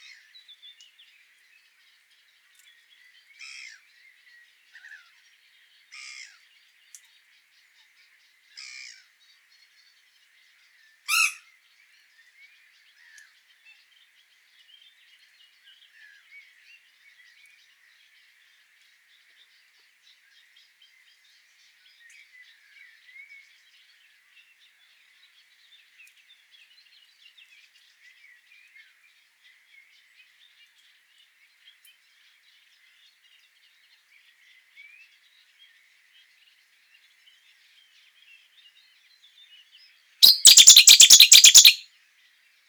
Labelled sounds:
Cetti's Warbler (Cettia cetti)
- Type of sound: song